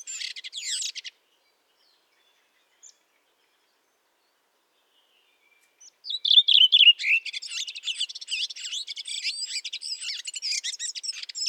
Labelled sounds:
Redwing (Turdus iliacus)